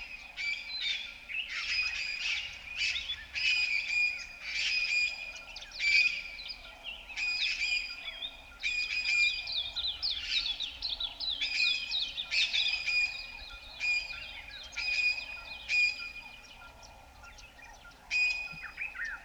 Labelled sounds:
Brown-necked Parrot (Poicephalus fuscicollis)
- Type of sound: call